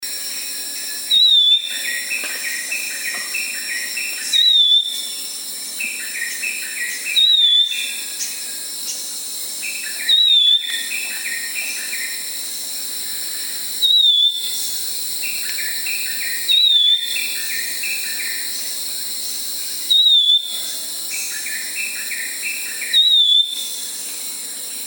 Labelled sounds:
Bornean Black-capped Babbler (Pellorneum capistratoides)
- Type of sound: song
- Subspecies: morrelli
- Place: Rainforest Discovery Center, Sepilok, Sabah, Borneo, Malaysia
- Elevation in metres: 20
- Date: 2014-04-03 07:52